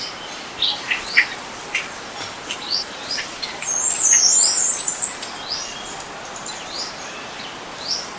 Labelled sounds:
Yellow-browed Warbler (Phylloscopus inornatus)
- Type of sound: subsong
- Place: Yan Nawa (near Bangkok), Sathon, Krung Thep Maha Nakhon, Thailand
- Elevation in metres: 0
- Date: 2024-04-05 09:30